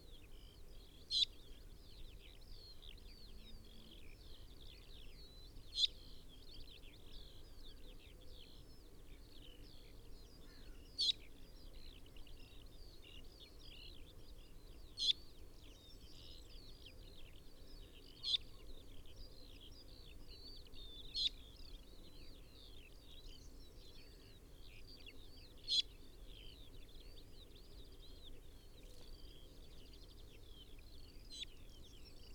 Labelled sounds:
Corn Bunting (Emberiza calandra)
- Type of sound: call